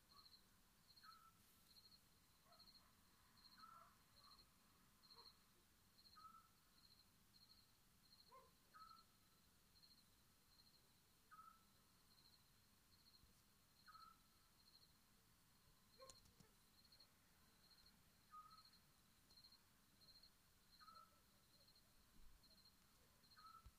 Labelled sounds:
Eurasian Scops Owl (Otus scops)
- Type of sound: call